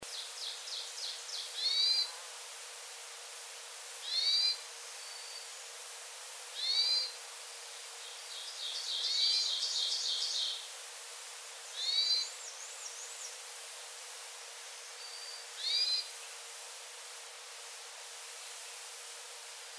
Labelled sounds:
Hermit Thrush (Catharus guttatus)
- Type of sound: call
- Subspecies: faxoni
- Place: Pequonnock watershead, Passic Co., NJ, United States
- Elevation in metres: 320
- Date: 1995-06-09